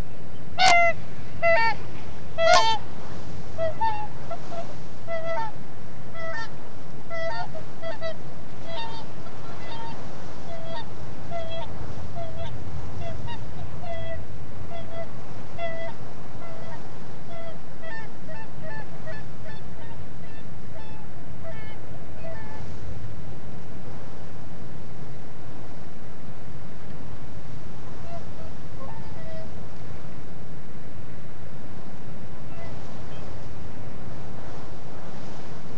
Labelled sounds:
Whooper Swan (Cygnus cygnus)
- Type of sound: nocturnal flight call